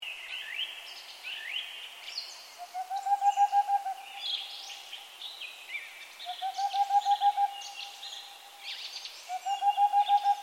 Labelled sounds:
Boreal Owl (Aegolius funereus)
- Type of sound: song
- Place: Knyszyn Forest, Poland
- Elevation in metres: 0
- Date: 2012-04-14